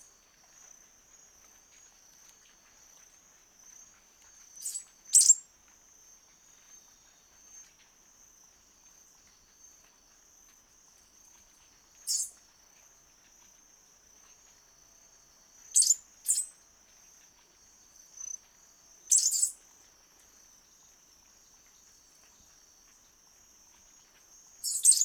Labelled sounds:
Pirre Warbler (Basileuterus ignotus)
- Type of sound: call